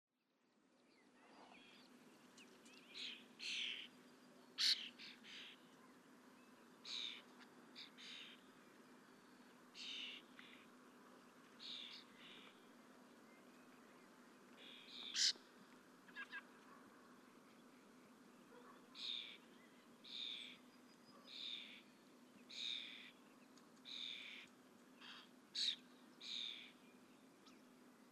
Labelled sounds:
Common Starling (Sturnus vulgaris)
- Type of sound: call
- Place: Kowalowy Gród, Podlaskie Voivodeship, Poland
- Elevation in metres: 150
- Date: 2017-07-08 16:30